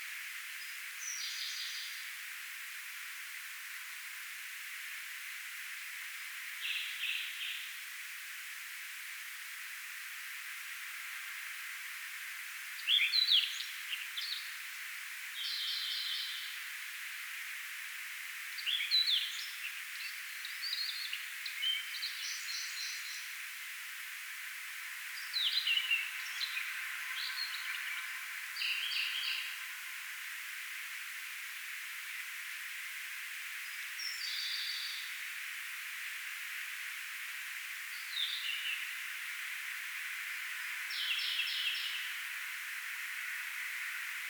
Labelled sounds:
Siberian Blue Robin (Larvivora cyane)
- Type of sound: song